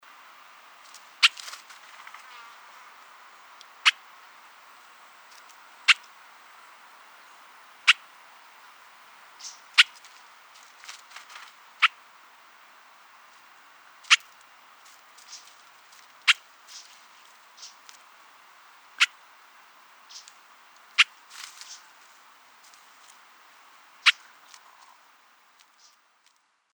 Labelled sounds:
Diademed Tanager (Stephanophorus diadematus)
- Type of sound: call
- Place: Brazil Itatiaia National Park. Agulhas Negras road, Brazil
- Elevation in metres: 1800
- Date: 2001-03-16 15:43